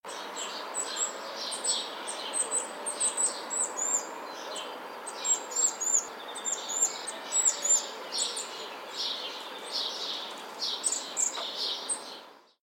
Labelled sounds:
Eurasian Nuthatch (Sitta europaea)
- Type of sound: call
- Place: Muri bei Bern, Bern, Bern, Switzerland
- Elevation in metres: 550
- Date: 2018-06-09 10:00